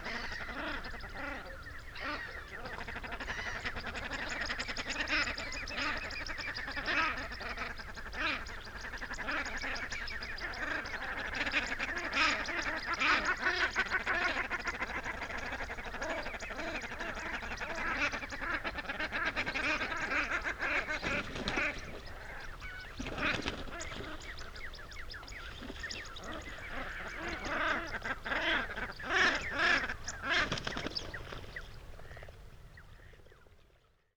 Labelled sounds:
Common Shelduck (Tadorna tadorna)
- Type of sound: call